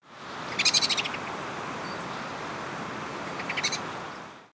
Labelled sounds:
Common Blackbird (Turdus merula)
- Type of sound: call
- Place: Yumurtalık Lagünleri Milli Parkı (Halep çamı ormanı), Adana, Turkey
- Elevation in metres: 0
- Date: 2020-12-14 08:15